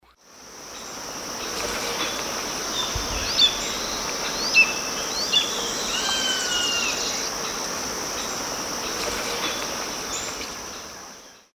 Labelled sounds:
Zone-tailed Hawk (Buteo albonotatus)
- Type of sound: flight call, flight calls
- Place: Loja: 2 km E of Macará, Ecuador
- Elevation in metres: 550